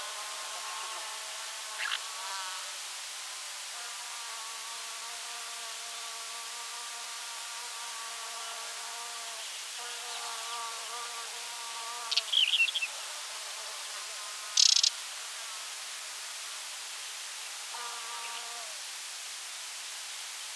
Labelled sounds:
Western Black-eared Wheatear (Oenanthe hispanica)